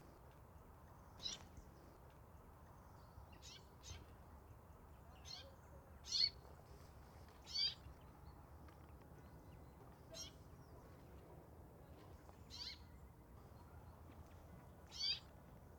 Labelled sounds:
Brambling (Fringilla montifringilla)
- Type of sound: flight call
- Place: Den Hoorn Texel, Texel, Noord-Holland, Netherlands
- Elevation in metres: 0
- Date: 2015-10-19 11:00